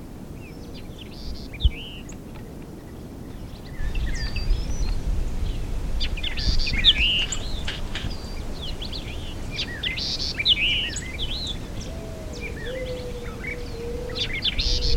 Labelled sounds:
White-eyed Vireo (Vireo griseus)
- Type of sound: song